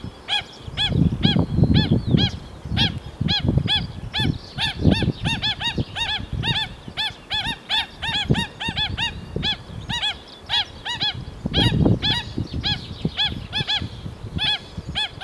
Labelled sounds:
Pied Stilt (Himantopus leucocephalus)
- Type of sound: call